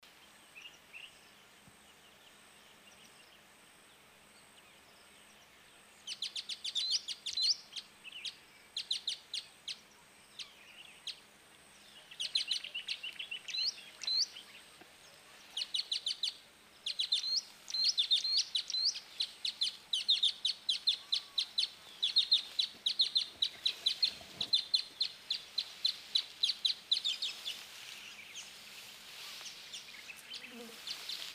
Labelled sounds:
Tawny-flanked Prinia (Prinia subflava)
- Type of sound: song
- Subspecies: subflava
- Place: Paraa Lodge, Murchison Falls NP, Acholl District, Uganda
- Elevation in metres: 630
- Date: 2010-06-21 8:34
- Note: careful song, bird seen; elevation approximate